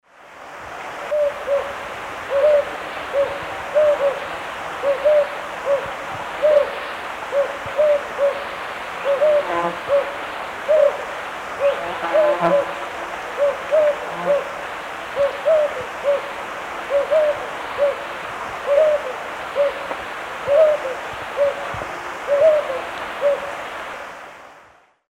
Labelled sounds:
Jocotoco Antpitta (Grallaria ridgelyi)
- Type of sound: call, duet
- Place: Zamora-Chinchipe: Tapichalaca reserve, Quebrada Honda, Ecuador
- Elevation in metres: 2500